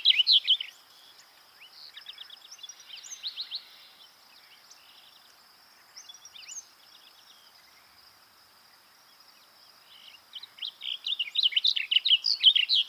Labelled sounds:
Blue Grosbeak (Passerina caerulea)
- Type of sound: song